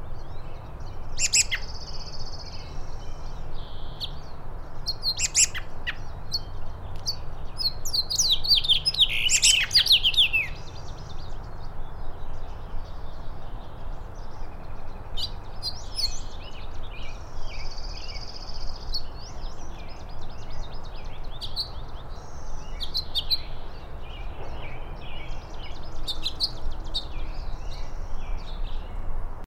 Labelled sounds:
House Finch (Haemorhous mexicanus)